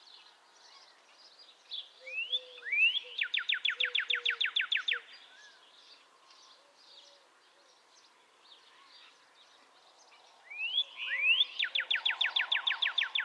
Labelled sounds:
Pyrrhuloxia (Cardinalis sinuatus)
- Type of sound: song